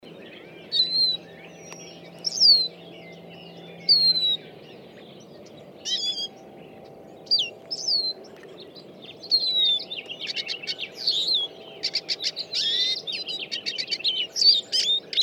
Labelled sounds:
Lesser Goldfinch (Spinus psaltria)
- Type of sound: song
- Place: Deer Creek Hills Preserve, Sacramento County, California, United States
- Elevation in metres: 110
- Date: 2019-04-23 06:55
- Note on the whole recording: long song sequence from single male; note he is joined by a singing Chipping Sparrow (a migrant here) toward the end